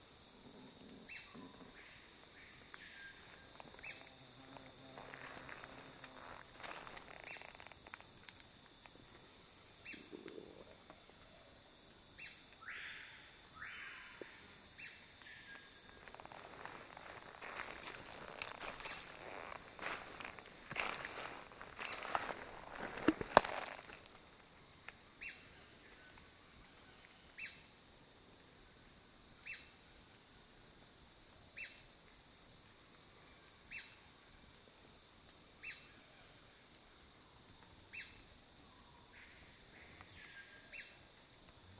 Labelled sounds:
White-crested Spadebill (Platyrinchus platyrhynchos)
- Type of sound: song
- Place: Saul, St Laurent Du Maroni, French Guiana
- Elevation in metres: 210
- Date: 2012-09-16 17:09
- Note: Distance to mic. 10m. Sentier Gors Arbres